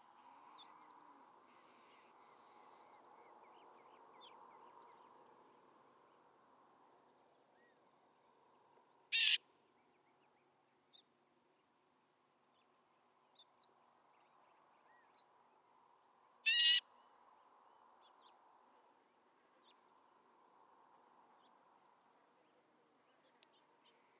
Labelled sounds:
Loggerhead Shrike (Lanius ludovicianus)